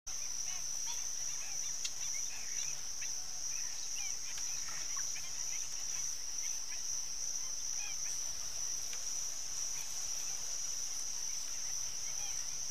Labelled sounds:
Eurasian Reed Warbler (Acrocephalus scirpaceus)
- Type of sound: call
- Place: brazo del este, sevilla, andalucía, Spain
- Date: 2016-03-29